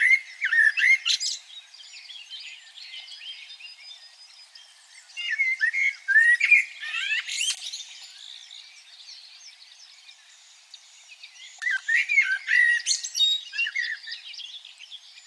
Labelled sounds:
Common Blackbird (Turdus merula)
- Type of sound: song